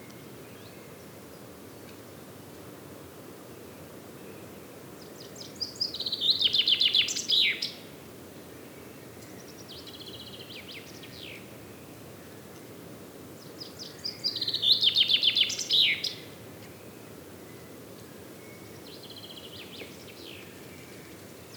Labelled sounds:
Common Chaffinch (Fringilla coelebs)